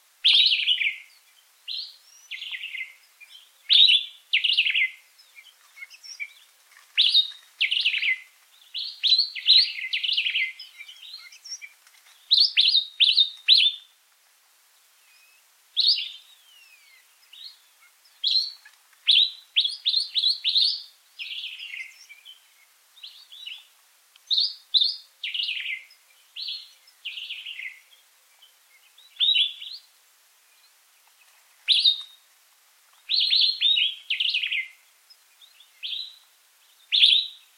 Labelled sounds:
Sombre Greenbul (Andropadus importunus)